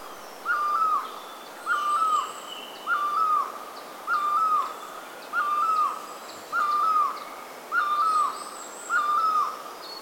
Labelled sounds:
Great Barbet (Psilopogon virens)
- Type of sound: song
- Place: Below Bompu Camp, Eaglenest at 1800 meters, India
- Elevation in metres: 1600
- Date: 2017-03-04 06:30